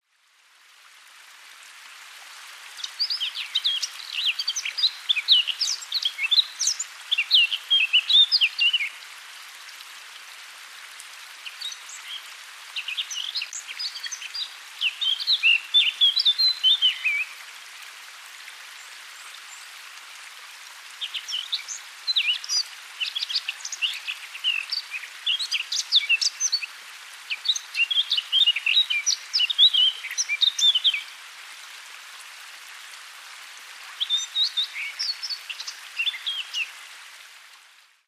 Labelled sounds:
Eurasian Blackcap (Sylvia atricapilla)
- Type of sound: song
- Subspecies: dammholzi
- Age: adult
- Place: Tuskestan Road, Iran
- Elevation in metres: 1300
- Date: 2019-04-25 13:30